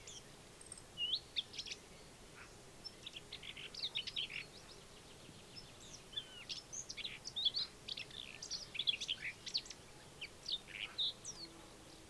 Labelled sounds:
Common Whitethroat (Curruca communis)